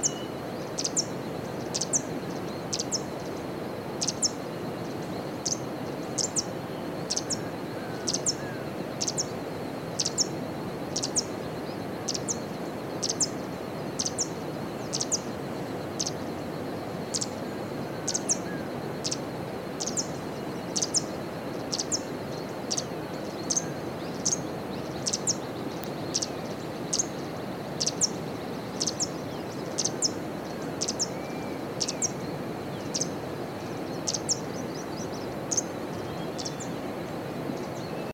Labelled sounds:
Lesser Violetear (Colibri cyanotus)
- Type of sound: song